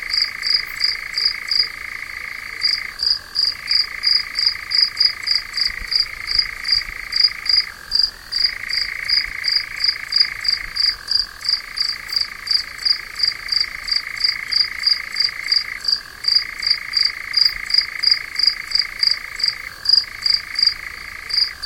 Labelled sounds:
European Nightjar (Caprimulgus europaeus)
- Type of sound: song